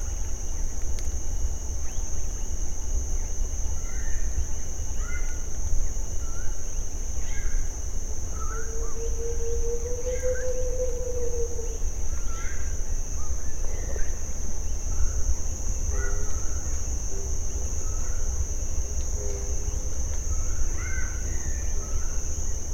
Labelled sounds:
Variegated Antpitta (Grallaria varia)
- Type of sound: song